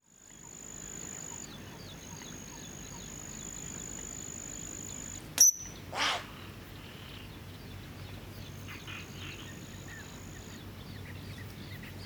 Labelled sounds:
Eurasian Coot (Fulica atra)
- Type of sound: begging call, call, high pitch, water splashing
- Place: Marjal dels Moros (Sagunt), Valencia, Comunidad Valenciana, Spain
- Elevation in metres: 0
- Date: 2020-06-23 06:08